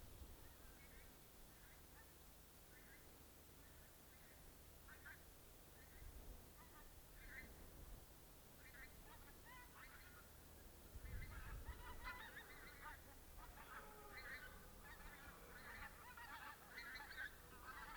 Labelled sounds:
Pink-footed Goose (Anser brachyrhynchus)
- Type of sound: nocturnal flight call